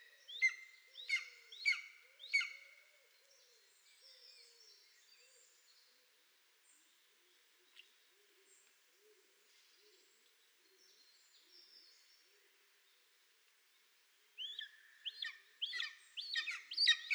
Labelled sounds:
Golden Eagle (Aquila chrysaetos)
- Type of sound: begging call